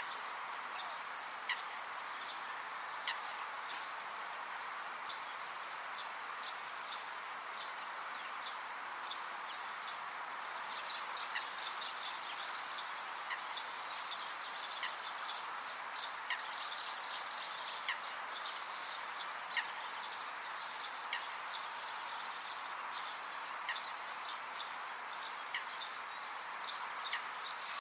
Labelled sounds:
Eurasian Coot (Fulica atra)
- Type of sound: call